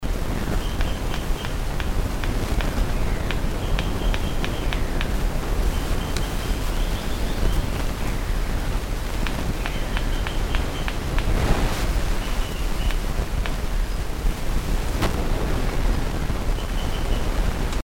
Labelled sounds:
Rufous-vented Ground Cuckoo (Neomorphus geoffroyi)
- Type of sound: bill clacking
- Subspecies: salvini
- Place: Altos del Torreón, Altos de Cerro Azul, Panama
- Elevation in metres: 800
- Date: 2014-03-16 09:30
- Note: Bird on an antswarm. Faulty mike, unfortunately